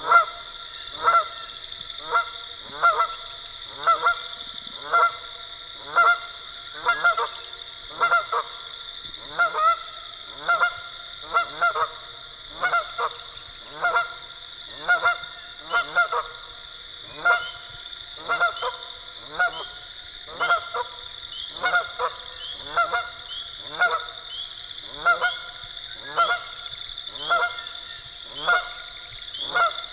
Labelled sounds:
Canada Goose (Branta canadensis)
- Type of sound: call